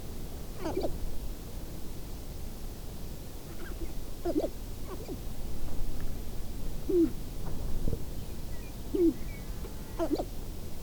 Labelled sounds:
Sharp-tailed Grouse (Tympanuchus phasianellus)
- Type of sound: call, song
- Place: Whitlash, Liberty County, Montana, United States
- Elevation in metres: 1200
- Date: 2017-04-07 08:04